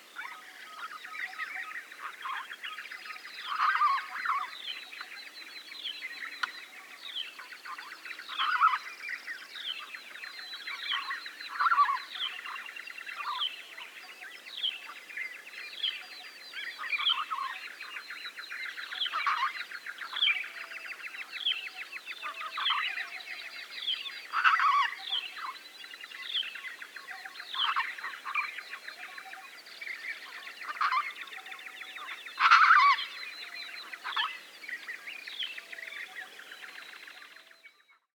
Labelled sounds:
Major Mitchell's Cockatoo (Lophochroa leadbeateri)
- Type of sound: call